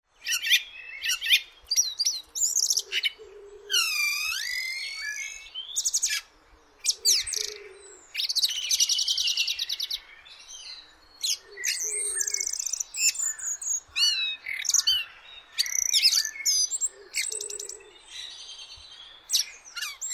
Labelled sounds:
Common Blackbird (Turdus merula)
- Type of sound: song
- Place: Dean Castle Country Park, Kilmarnock, United Kingdom
- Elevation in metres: 64
- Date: 2012-03-18 09:08
- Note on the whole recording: Unusual song uttered on the ground, initially like a sub-song in structure but uttered at full volume